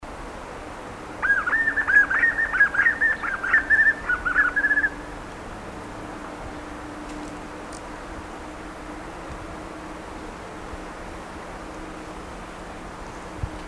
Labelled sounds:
White-eared Puffbird (Nystalus chacuru)
- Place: near Abancay, Peru
- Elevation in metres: 1850
- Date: 2008-07-28 08:00